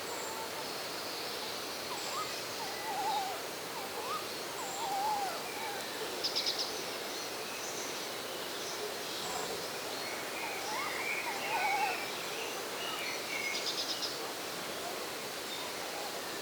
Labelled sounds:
Tawny Owl (Strix aluco)
- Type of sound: call, song
- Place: Vila Nova de Cacela (near Tavira), Vila Real de Santo António, Faro, Portugal
- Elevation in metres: 0
- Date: 2019-05-04 20:04